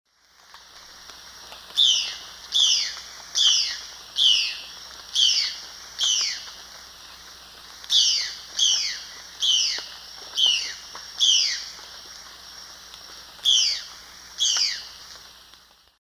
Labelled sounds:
Violaceous Jay (Cyanocorax violaceus)
- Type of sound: call
- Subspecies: violaceus
- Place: Sucumbíos: 'La Selva Jungle Lodge', n bank Río Napo, Ecuador
- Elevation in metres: 220